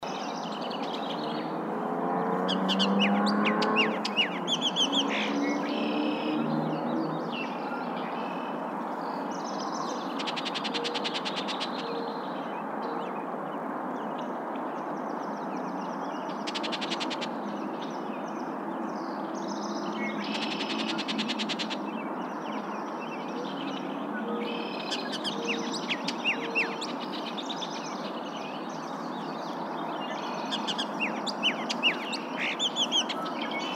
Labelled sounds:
Bullock's Oriole (Icterus bullockii)
- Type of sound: song
- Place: Camenisch Park, Federal Heights, Adams County, Colorado, United States
- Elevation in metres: 1700
- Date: 2016-05-12 05:58
- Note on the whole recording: Extended cut of song from bird moving from one cottonwood to another in riparian zone in urban park. Temp around 40 F on mostly cloudy morning. Noise below 120 Hz filtered, and short gap of about 30 sec removed to eliminate excess handling noise